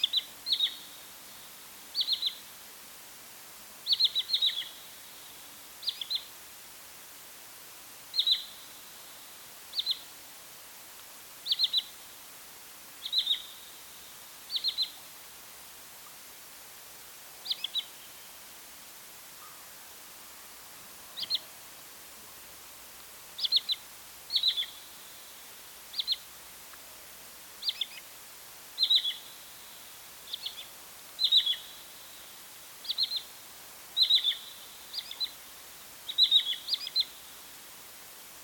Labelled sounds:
Wood Sandpiper (Tringa glareola)